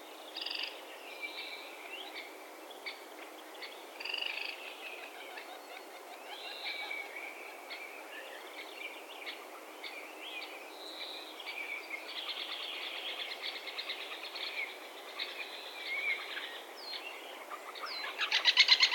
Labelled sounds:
Great Spotted Woodpecker (Dendrocopos major)